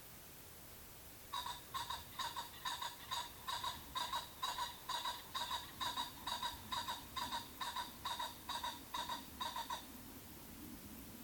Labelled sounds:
Common Pheasant (Phasianus colchicus)
- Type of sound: alarm call, nocturnal flight call
- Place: Bog Field Block (near Burleydam), Cheshire East, England, United Kingdom
- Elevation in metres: 80
- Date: 2020-08-31 02:59
- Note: Audiomoth, no filter